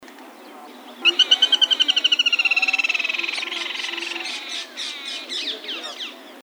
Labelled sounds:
Black-rumped Flameback (Dinopium benghalense)
- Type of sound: song
- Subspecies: benghalense
- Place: Northeast of Tal Chappar, Rajasthan, India
- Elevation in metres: 300
- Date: 2014-01-13 09:42